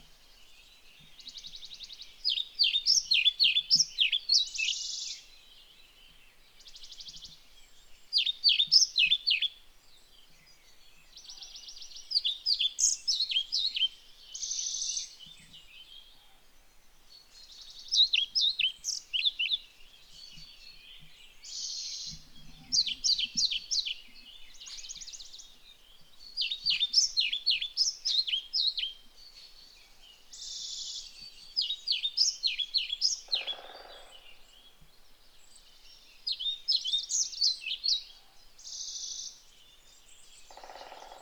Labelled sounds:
European Pied Flycatcher (Ficedula hypoleuca)
- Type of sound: song
- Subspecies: iberiae
- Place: Liébana (near Cahecho), Cantabria, Cantabria, Spain
- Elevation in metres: 850
- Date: 2000-05-17 06:30